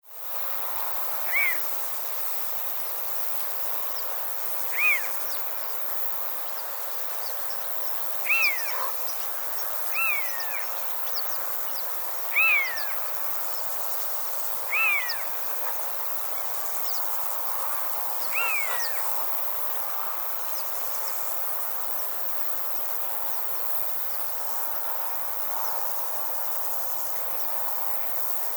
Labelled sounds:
Common Buzzard (Buteo buteo)
- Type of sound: flight call
- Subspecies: buteo
- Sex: male
- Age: adult
- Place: Gmina Baranów (near Baranów), powiat grodziski, Mazowieckie, Poland
- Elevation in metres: 90
- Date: 2021-07-25 14:00